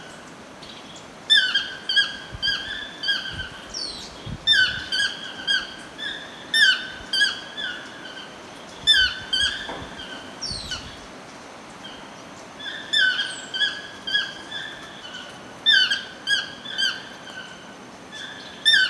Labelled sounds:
Yellow-throated Toucan (Ramphastos ambiguus)
- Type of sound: song